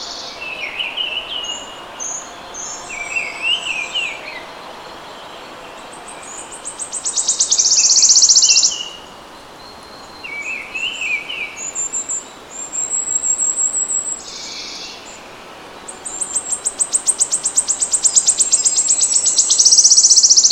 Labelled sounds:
Wood Warbler (Phylloscopus sibilatrix)
- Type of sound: song